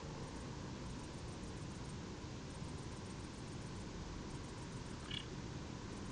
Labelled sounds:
Baillon's Crake (Zapornia pusilla)
- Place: Besançon, Doubs, Bourgogne-Franche-Comté, France
- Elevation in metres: 300
- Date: 2023-08-10 00:30
- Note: A confirmer